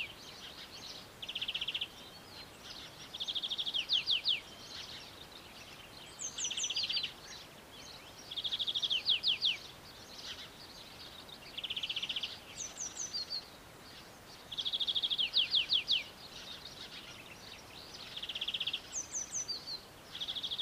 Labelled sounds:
European Greenfinch (Chloris chloris)
- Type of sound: song